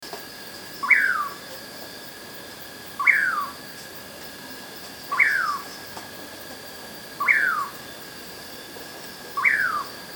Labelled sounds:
Pauraque (Nyctidromus albicollis)
- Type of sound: call, song
- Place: Dagua, Valle del Cauca, Colombia
- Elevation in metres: 1700
- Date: 2015-01-03 00:30